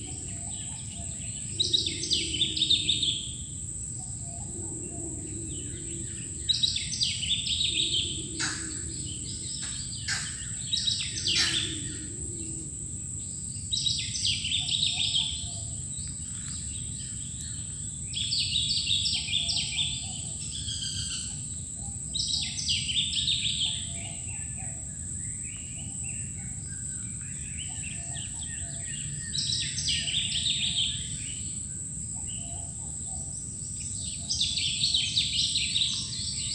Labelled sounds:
Lemon-bellied Flyrobin (Microeca flavigaster)
- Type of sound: song
- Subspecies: flavigaster
- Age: adult
- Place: Leanyer, City of Darwin, Northern Territory, Australia
- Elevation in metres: 10
- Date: 2023-03-25 08:50